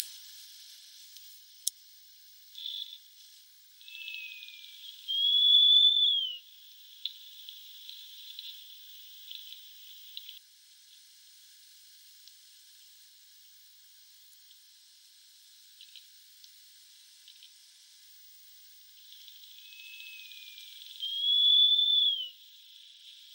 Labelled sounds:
Cape Clapper Lark (Mirafra apiata)
- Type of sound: call
- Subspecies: marjoriae
- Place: HEROLDS BAY, South Africa
- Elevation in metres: 60
- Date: 2010-10-27 10:00